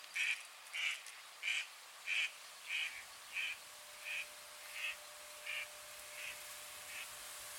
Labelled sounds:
Mallard (Anas platyrhynchos)
- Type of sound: flight call
- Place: Tarragonès (near Vila-seca), Tarragona, Catalunya, Spain
- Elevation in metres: 30
- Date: 2022-08-17 09:30